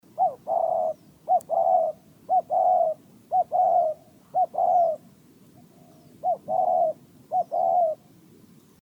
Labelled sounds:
Spotted Dove (Spilopelia chinensis)
- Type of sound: call
- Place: 浙江, China
- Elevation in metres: 3
- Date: 2024-02-18 9:16
- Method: in net